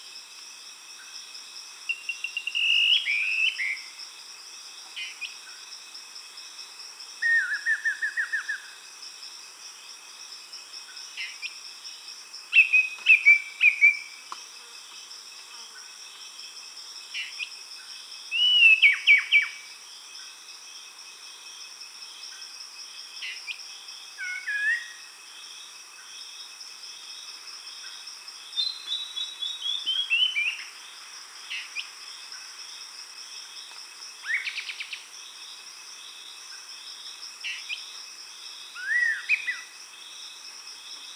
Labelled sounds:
Lawrence's Thrush (Turdus lawrencii)
- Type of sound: song